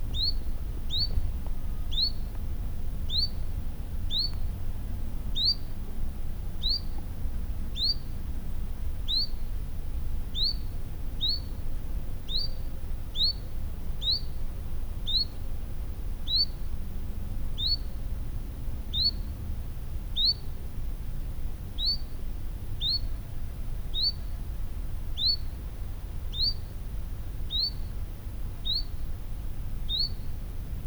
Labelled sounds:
Common Chiffchaff (Phylloscopus collybita)
- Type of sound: alarm call
- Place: Rovereto, Provincia di Trento, Trentino-Alto Adige, Italy
- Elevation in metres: 650
- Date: 2017-05-26 10:35